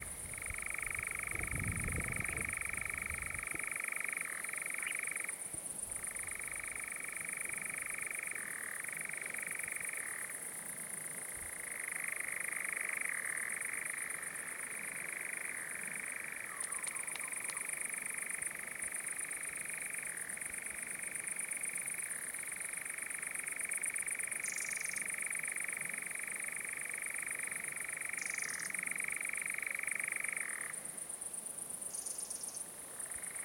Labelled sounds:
European Nightjar (Caprimulgus europaeus)
- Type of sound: flight call, song
- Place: Lanvaudan, Morbihan, Bretagne, France
- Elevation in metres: 90
- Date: 2019-07-26 23:45
- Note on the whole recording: Landes